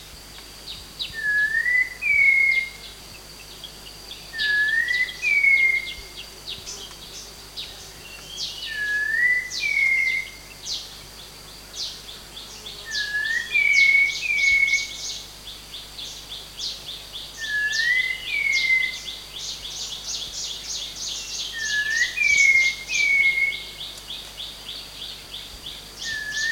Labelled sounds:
Large Wren-Babbler (Turdinus macrodactylus)
- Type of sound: song
- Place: Khao Nor Chu Chi, Krabi, Thailand
- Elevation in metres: 70
- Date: 1988-04-27 08:45
- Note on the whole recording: One in undergrowth of partially logged forest